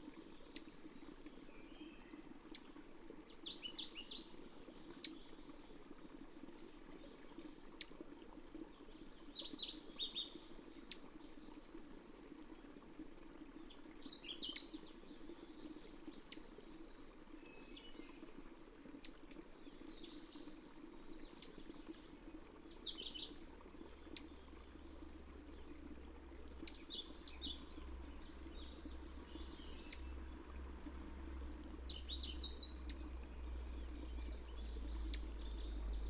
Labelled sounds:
Chinese Cupwing (Pnoepyga mutica)
- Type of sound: call